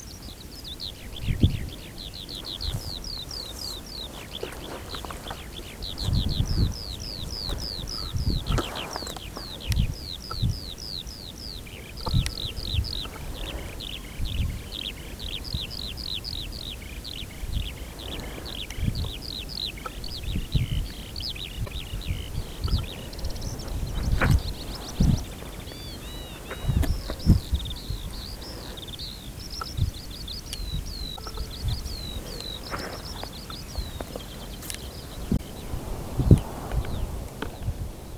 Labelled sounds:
Eurasian Skylark (Alauda arvensis)
- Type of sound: song